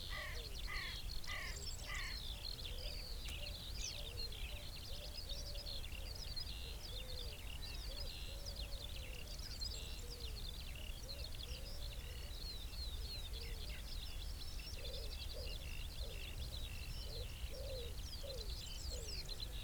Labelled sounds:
Corn Bunting (Emberiza calandra)
- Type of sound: song